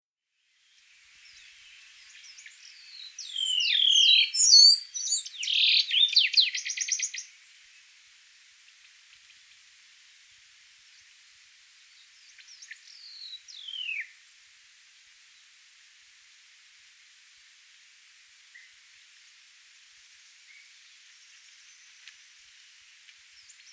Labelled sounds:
Yellow-breasted Brushfinch (Atlapetes latinuchus)
- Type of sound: song
- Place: Rogitama, Cundinamarca, Colombia
- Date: 2010-01-08 17:00